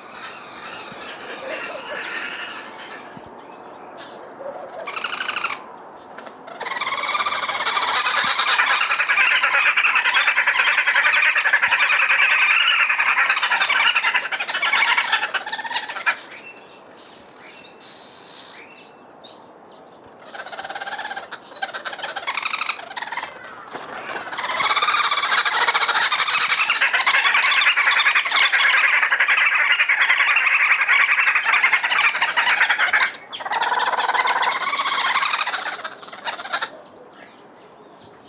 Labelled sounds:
Green Wood Hoopoe (Phoeniculus purpureus)
- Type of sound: song